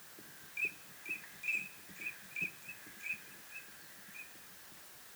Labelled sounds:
Eurasian Teal (Anas crecca)
- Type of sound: call
- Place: Suedsee, Laupheim, Biberach, Tübingen, Baden-Württemberg, Germany
- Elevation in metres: 500
- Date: 2023-12-13 14:11